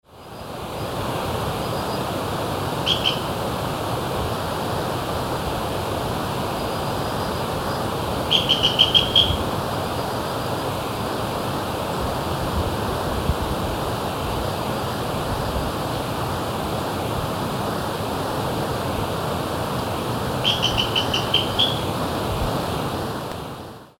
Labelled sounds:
Scale-crested Pygmy Tyrant (Lophotriccus pileatus)
- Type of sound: call
- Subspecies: squamaecrista
- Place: Pichincha: ridge between Río Mindo and Río Nambillo, 3 km SE Mindo, Ecuador
- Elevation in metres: 1600
- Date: 1999-06-07